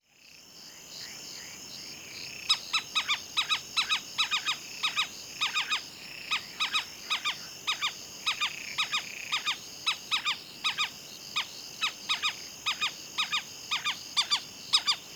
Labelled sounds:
Little Owl (Athene noctua)
- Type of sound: call
- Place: Marjal dels Moros (Sagunt), Valencia, Comunidad Valenciana, Spain
- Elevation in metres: 0
- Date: 2020-07-07 03:16